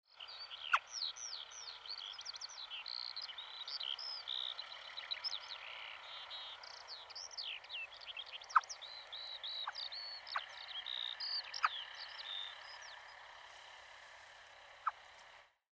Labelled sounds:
Montagu's Harrier (Circus pygargus)
- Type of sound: call, flight call
- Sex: male
- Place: Powiat łowicki, województwo łódzkie, Poland
- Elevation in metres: 80
- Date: 2020-05-07 15:00
- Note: Advertising call by male (bringing the food) female